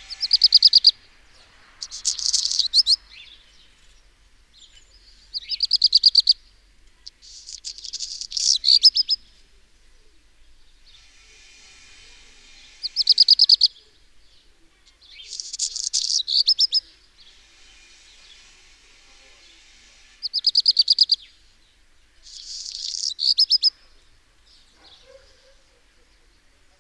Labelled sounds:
Black Redstart (Phoenicurus ochruros)